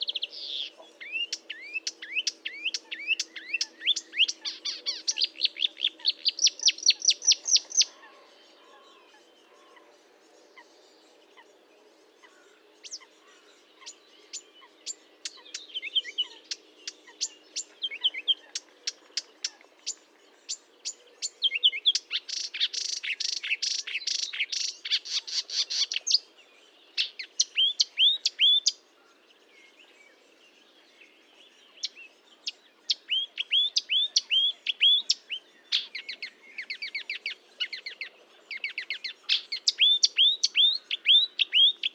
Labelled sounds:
Marsh Warbler (Acrocephalus palustris)
- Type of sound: song